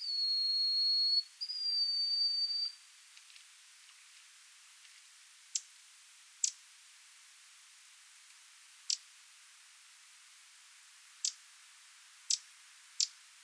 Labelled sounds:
Yellow-bellied Bush Warbler (Horornis acanthizoides)